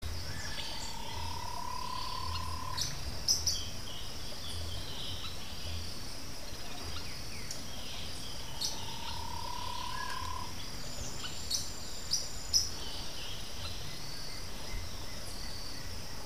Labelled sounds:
White-breasted Tapaculo (Eleoscytalopus indigoticus)
- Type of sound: song
- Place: Massaranduba, State of Santa Catarina, Brazil
- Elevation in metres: 340
- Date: 2022-10-24 07:30